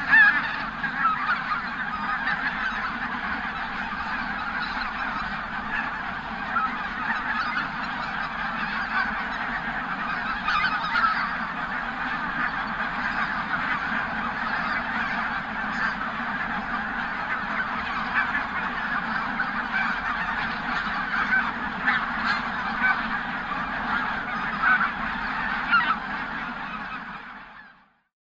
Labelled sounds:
Greater White-fronted Goose (Anser albifrons)
- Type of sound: call